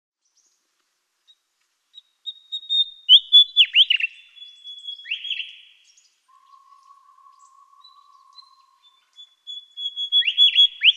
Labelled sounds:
Grey-bellied Tesia (Tesia cyaniventer)
- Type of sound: song
- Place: Eagle Nest, Bompu camp area, Arrunachal Pradesh, India
- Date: 2018-03-31 17:00